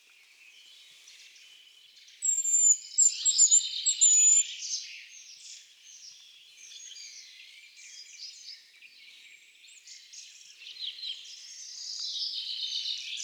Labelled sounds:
Hazel Grouse (Tetrastes bonasia)
- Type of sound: song
- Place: Grande-Rivière Château, Jura, Bourgogne-Franche-Comté, France
- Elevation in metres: 1100
- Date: 2021-03-28 08:00